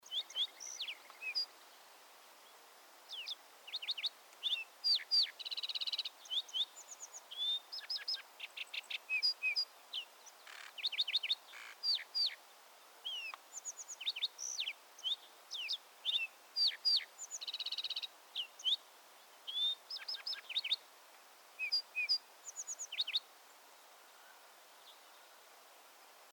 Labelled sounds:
Lark Sparrow (Chondestes grammacus)
- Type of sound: song
- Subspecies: strigatus
- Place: Santa Ana River Valley, San Bernardino Mountains, United States
- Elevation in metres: 1800
- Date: 2001-06-03 07:20
- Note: Individual No 2, singing an unstructured long song